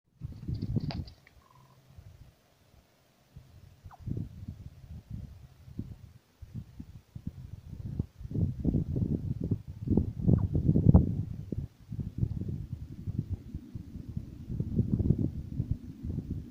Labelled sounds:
Northern Raven (Corvus corax)
- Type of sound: call
- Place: Anchorage, Anchorage, Alaska, United States
- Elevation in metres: 1300
- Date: 2017-08-13 11:00